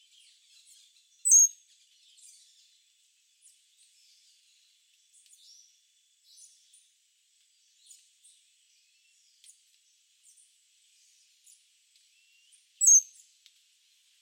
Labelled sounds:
Pale-bellied Hermit (Phaethornis anthophilus)
- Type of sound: call
- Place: El Paujil ProAves Reserve, Santander, Colombia
- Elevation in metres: 190
- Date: 2016-12-27 06:30